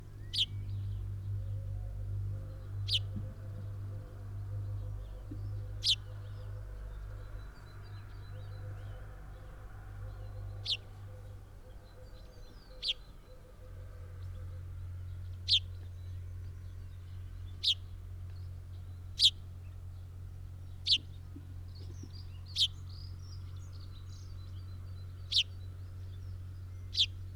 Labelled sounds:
Eurasian Tree Sparrow (Passer montanus)
- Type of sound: call
- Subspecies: montanus
- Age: adult
- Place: Ryedale District, (near Helperthorpe) North Yorkshire, England, United Kingdom
- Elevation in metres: 80
- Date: 2021-01-31 09:54